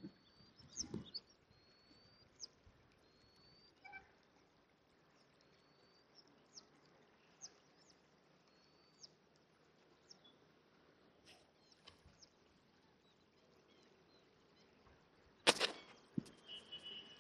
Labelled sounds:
River Tern (Sterna aurantia)
- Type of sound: call